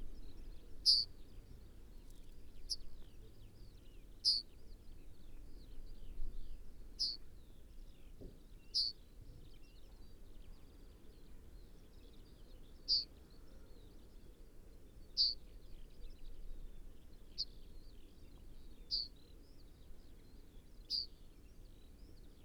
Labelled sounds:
Yellowhammer (Emberiza citrinella)
- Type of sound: call
- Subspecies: citrinella
- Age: adult
- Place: Ryedale District (near West Lutton), North Yorkshire, England, United Kingdom
- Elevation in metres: 90
- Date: 2022-01-06 07:54